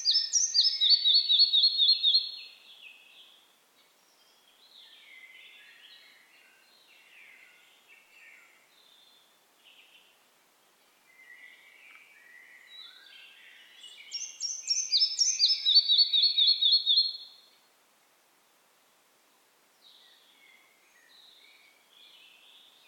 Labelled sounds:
Red-breasted Flycatcher (Ficedula parva)
- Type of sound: song